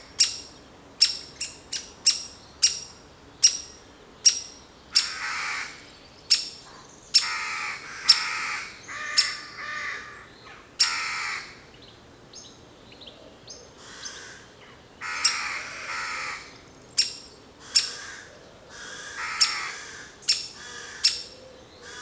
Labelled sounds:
Great Spotted Woodpecker (Dendrocopos major)